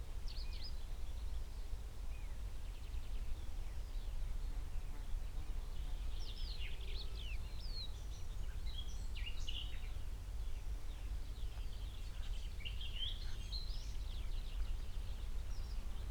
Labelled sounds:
Eurasian Blackcap (Sylvia atricapilla)
- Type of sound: song